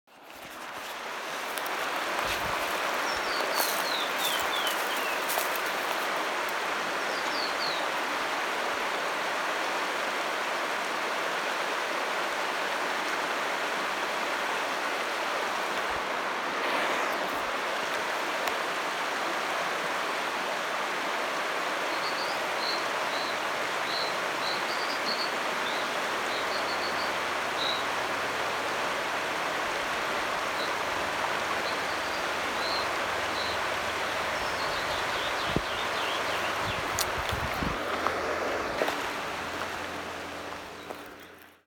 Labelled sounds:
Canyon Wren (Catherpes mexicanus)
- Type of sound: call, song
- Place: Old St Vrain Rd, Boulder Cty, CO, United States
- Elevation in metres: 1700
- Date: 2020-08-12 9:56
- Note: bird under large metal bridge